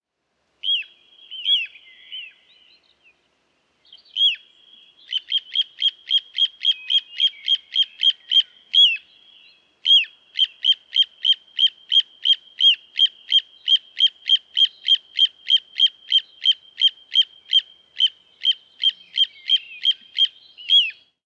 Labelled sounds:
Little Ringed Plover (Charadrius dubius)
- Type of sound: alarm call
- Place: Obbola, Umeå, Västerbottens län, Sweden
- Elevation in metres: 10
- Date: 2021-06-21 22:00